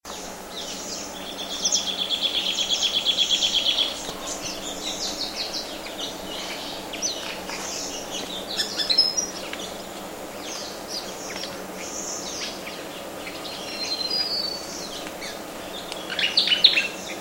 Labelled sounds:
Black-eared Shrike-babbler (Pteruthius melanotis)
- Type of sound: call, song
- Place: Fraser's Hill, Pahang, Malaysia
- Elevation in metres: 1200
- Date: 2013-09-12 16:00